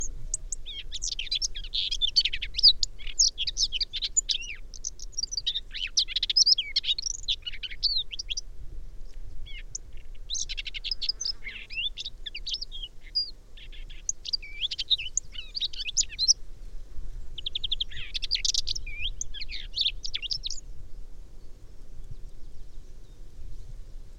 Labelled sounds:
Common Whitethroat (Curruca communis)
- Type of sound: imitation, song
- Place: Derrynafinnia, County Cork, Ireland
- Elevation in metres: 10
- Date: 2021-05-02 10:00
- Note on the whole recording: Mimicry of yellow wagtail and more